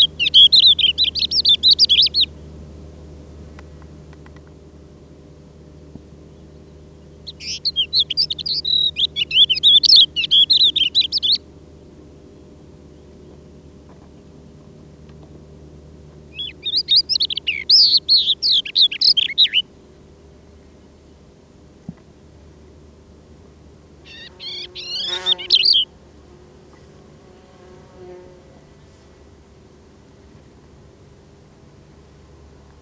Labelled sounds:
Thekla's Lark (Galerida theklae)